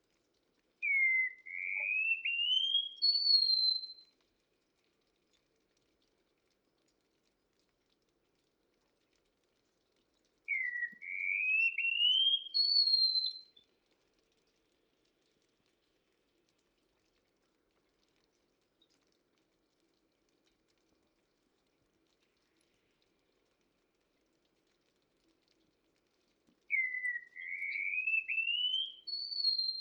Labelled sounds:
Wallcreeper (Tichodroma muraria)
- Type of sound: song
- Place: Le Reposoir, Haute-Savoie, Auvergne-Rhône-Alpes, France
- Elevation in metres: 1900
- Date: 2020-06-11 07:00